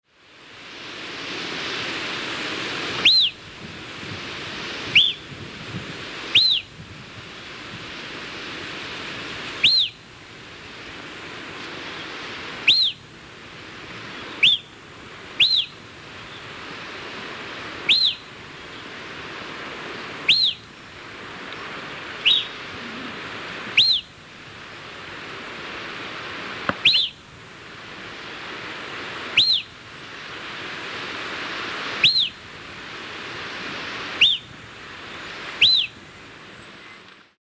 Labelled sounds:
Sierran Elaenia (Elaenia pallatangae)
- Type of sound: call
- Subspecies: pallatangae
- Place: Loja: Cajanuma, Ecuador
- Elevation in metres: 2750
- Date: 1999-02-08 09:00